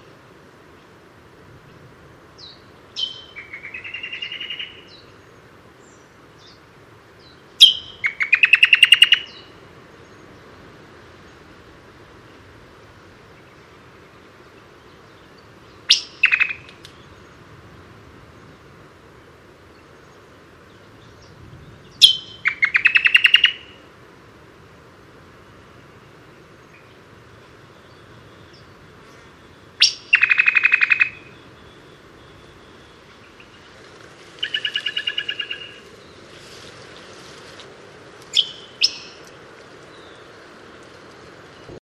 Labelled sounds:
Grey-eared Honeyeater (Lichmera incana)